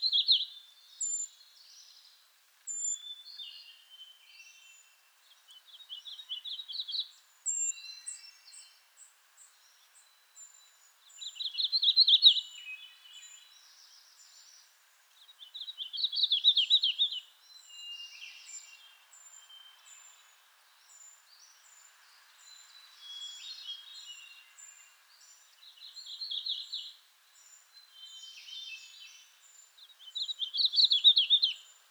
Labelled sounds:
Painted Whitestart (Myioborus pictus)
- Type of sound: duet